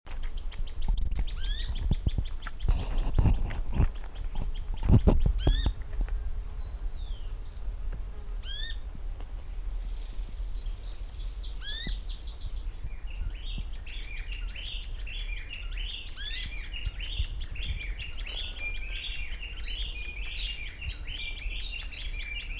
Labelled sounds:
Rufous Spinetail (Synallaxis unirufa)
- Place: PNN Chicaque, vereda Fute, Colombia
- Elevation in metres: 2538
- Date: 2000-05-31